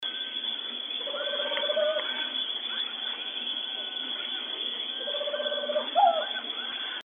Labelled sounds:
Tropical Screech Owl (Megascops choliba)
- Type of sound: song
- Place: Finca San Jorge, Morelia/Caquetá, Colombia
- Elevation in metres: 240
- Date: 2020-09-18 19:00